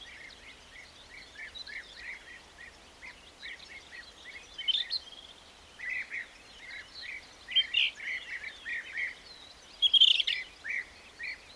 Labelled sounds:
Rufous-tailed Scrub Robin (Cercotrichas galactotes)
- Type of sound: song